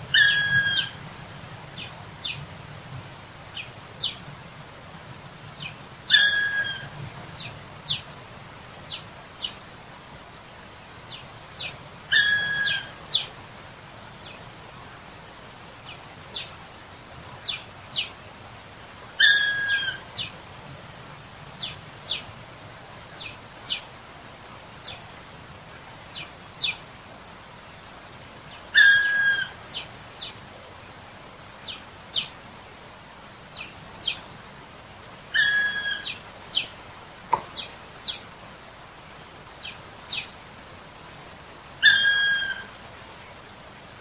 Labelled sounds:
Black Woodpecker (Dryocopus martius)